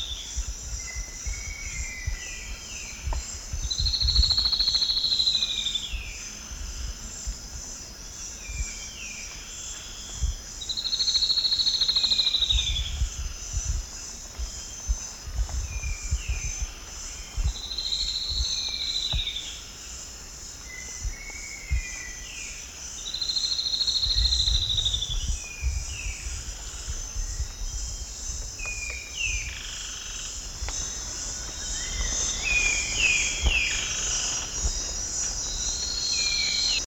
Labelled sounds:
Spot-winged Antbird (Myrmelastes leucostigma)
- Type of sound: song